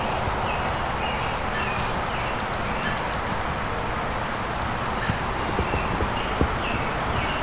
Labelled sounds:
Chimney Swift (Chaetura pelagica)
- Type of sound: flight call
- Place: Michigan, Monroe County, United States
- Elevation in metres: 185
- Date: 2007-06-25